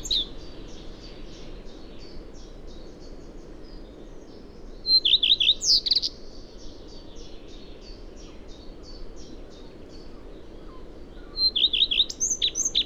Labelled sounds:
Common Redstart (Phoenicurus phoenicurus)
- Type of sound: song